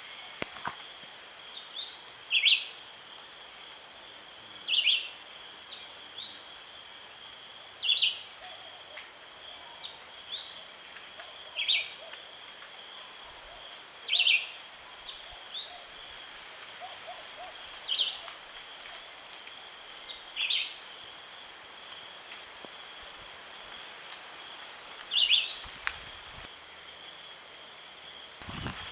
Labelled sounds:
Bananaquit (Coereba flaveola)
- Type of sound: call